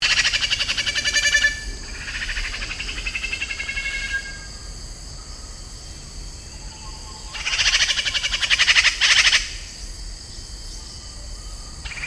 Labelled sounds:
Malayan Black Magpie (Platysmurus leucopterus)
- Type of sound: call, song
- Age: adult
- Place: Johor, Panti Forest Reserve, Bunker Trail, Malaysia
- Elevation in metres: 30
- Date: 2019-12-23 08:30